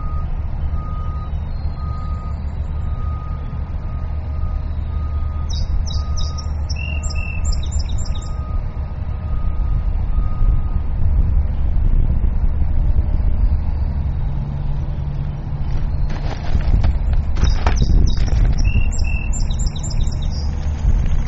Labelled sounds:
Song Sparrow (Melospiza melodia)
- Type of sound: song